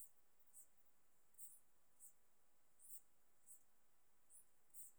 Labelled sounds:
Schmidt's Marbled Bush-cricket (Eupholidoptera schmidti)
- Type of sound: calling song
- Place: Vlorë, Dukat (village), Albania
- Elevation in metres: 370
- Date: 2023-07-28 01:47